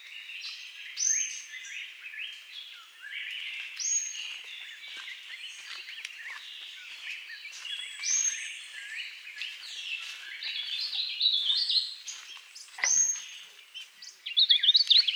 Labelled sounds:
Yellowish Flycatcher (Empidonax flavescens)
- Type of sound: call